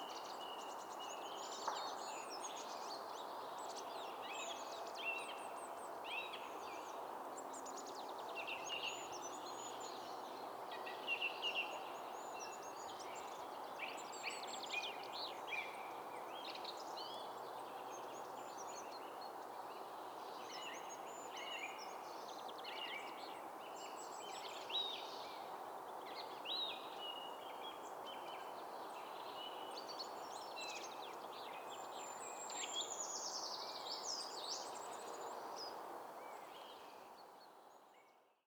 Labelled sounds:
Eurasian Treecreeper (Certhia familiaris)
- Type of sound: song